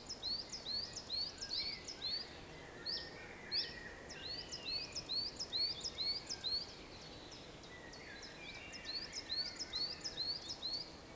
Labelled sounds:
Common Chiffchaff (Phylloscopus collybita)